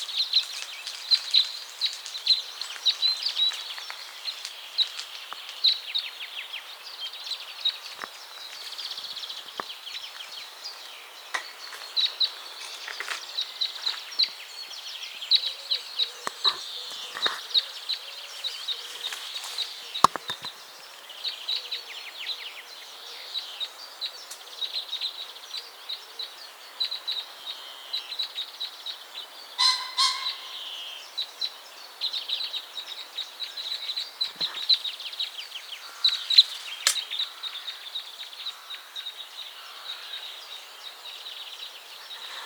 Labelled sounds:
Red Crossbill (Loxia curvirostra)
- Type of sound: call